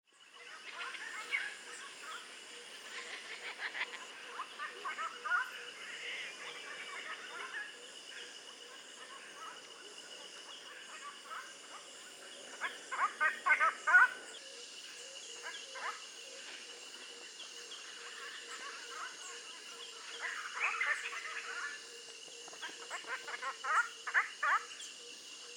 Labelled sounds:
Swamp Palm Bulbul (Thescelocichla leucopleura)
- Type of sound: song
- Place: Nsuta Forest, Ghana
- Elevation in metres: 60
- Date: 2017-11-06 15:56